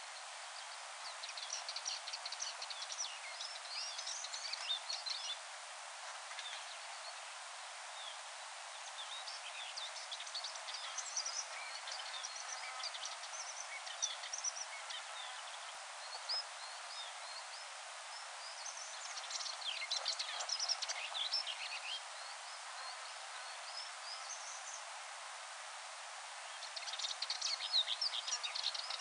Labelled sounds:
Eastern Subalpine Warbler (Curruca cantillans)
- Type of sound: song